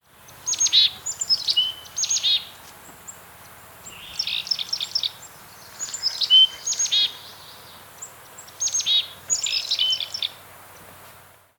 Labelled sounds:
Black-capped Chickadee (Poecile atricapillus)
- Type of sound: call
- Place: Bear Head Lake State Park, St. Louis, MN, United States
- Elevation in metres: 460
- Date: 2011-05-16 09:27
- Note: Gargle call from a bird foraging in alder saplings around campsite